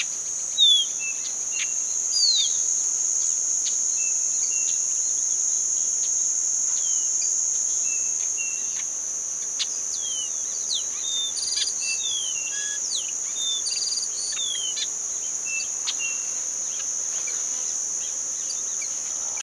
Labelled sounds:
Greyish Baywing (Agelaioides badius)
- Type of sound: call, song
- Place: Jaguaruna, Santa Catarina, Brazil
- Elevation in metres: 10
- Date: 2016-03-19 14:30